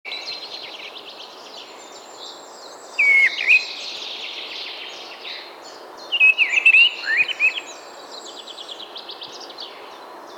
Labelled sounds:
Mistle Thrush (Turdus viscivorus)
- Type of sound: song
- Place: Augsburg, Siebentischwald, Siebenbrunner Quellflur, Germany
- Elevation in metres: 500
- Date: 2014-03-28 09:30